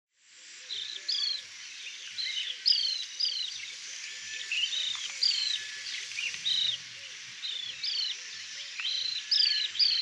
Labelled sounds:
Little Bee-eater (Merops pusillus)
- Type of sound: call
- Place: Shakawe River Lodge area, Botswana
- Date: 2016-11-20 16:00
- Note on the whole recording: Interaction calls